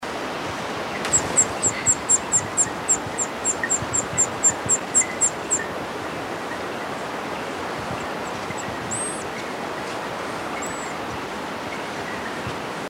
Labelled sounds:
Masked Mountain Tanager (Tephrophilus wetmorei)
- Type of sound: song?
- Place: Morona-Santiago: Quebrada Galgalán, Ecuador
- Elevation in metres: 3365
- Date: 1993-05-30 14:10